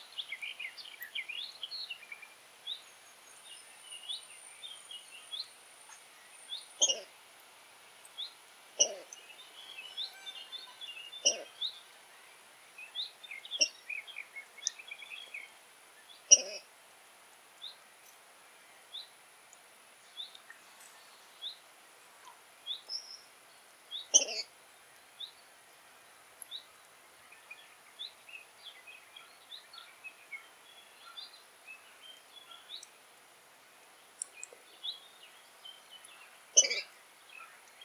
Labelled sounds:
Water Rail (Rallus aquaticus)
- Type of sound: call